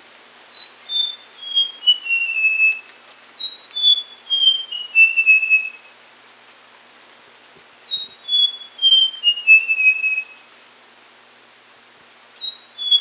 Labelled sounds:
Papuan Logrunner (Orthonyx novaeguineae)
- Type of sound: song